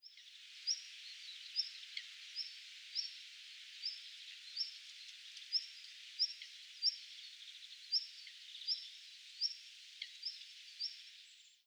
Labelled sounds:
Black Redstart (Phoenicurus ochruros)
- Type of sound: call
- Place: Tychy, Tychy, śląskie, Poland
- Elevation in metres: 260
- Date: 2019-03-26 14:30